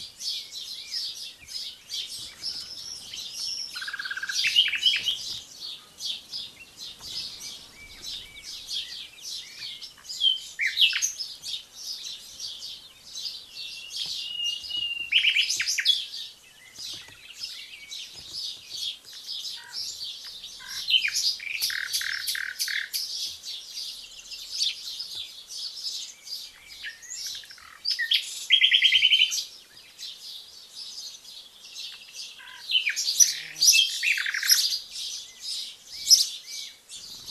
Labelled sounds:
House Sparrow (Passer domesticus)